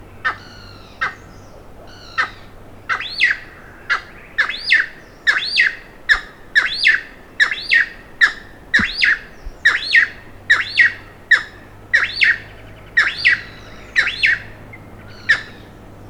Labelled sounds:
Cheer Pheasant (Catreus wallichii)
- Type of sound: call
- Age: adult
- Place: Hanumangarhi Nainital Uttarakhand, India
- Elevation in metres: 1900
- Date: 2020-04-19 07:30